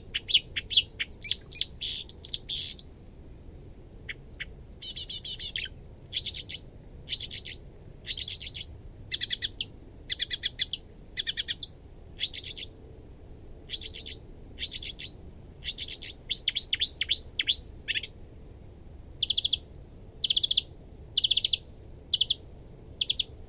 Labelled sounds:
Marsh Warbler (Acrocephalus palustris)
- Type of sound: song